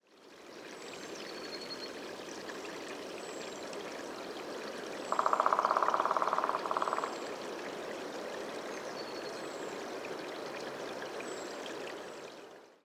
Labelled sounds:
Black Woodpecker (Dryocopus martius)
- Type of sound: drumming
- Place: Tyresta National Park, Sweden
- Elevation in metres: 70
- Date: 2022-04-15 07:30